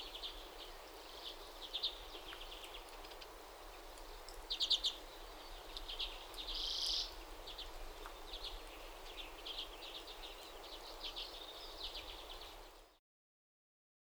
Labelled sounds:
Common Redpoll (Acanthis flammea)
- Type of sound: call